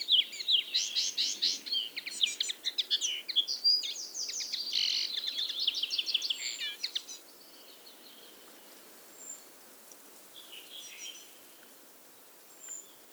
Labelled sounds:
Common Linnet (Linaria cannabina)